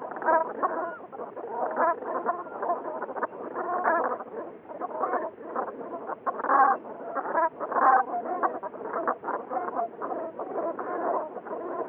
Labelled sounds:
Brant Goose (Branta bernicla)